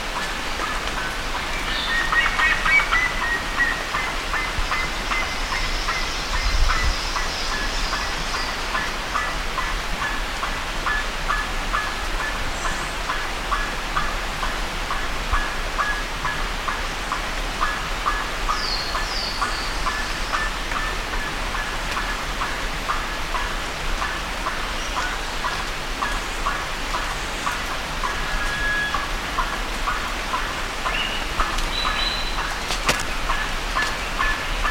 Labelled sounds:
Cauca Guan (Penelope perspicax)